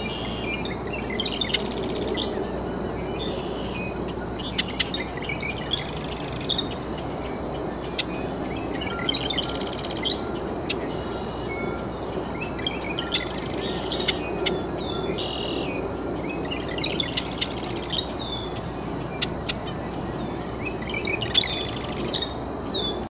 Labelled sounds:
Marsh Wren (Cistothorus palustris)